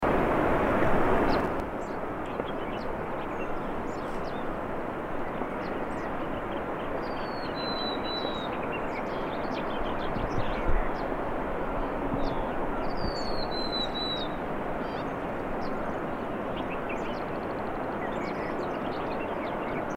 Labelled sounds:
Common Chaffinch (Fringilla coelebs)
- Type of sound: flight call
- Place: Mandal, Chamoli, Uttarakhand, India
- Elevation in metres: 1500
- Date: 2015-03-13 10:00
- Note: only single note